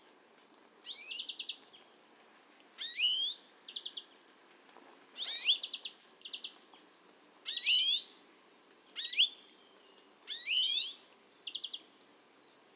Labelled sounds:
European Greenfinch (Chloris chloris)
- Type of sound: call, song
- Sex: female, male
- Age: adult, juvenile
- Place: Høsbjør, Ringsaker, County of Hedmark, Norway
- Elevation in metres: 150
- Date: 2023-07-07 14:40